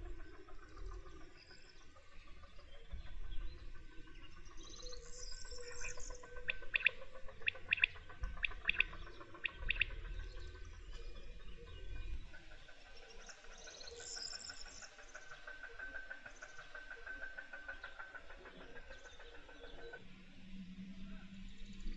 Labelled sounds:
Common Quail (Coturnix coturnix)
- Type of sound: Song